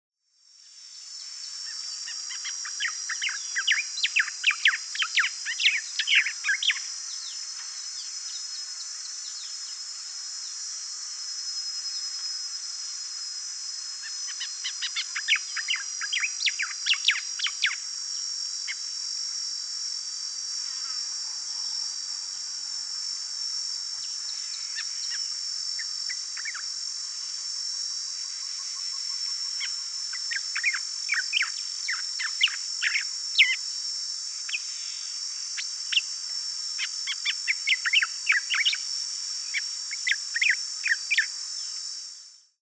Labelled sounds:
White-browed Sparrow-Weaver (Plocepasser mahali)